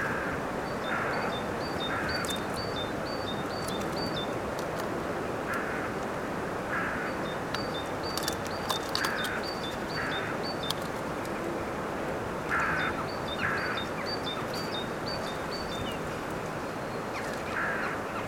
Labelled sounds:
Great Tit (Parus major)
- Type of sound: song